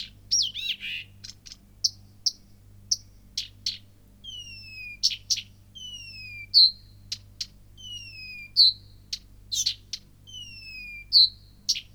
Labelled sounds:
Blyth's Reed Warbler (Acrocephalus dumetorum)